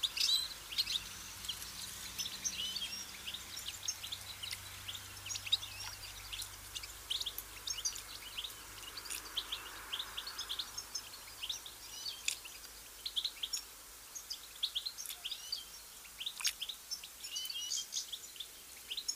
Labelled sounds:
European Goldfinch (Carduelis carduelis)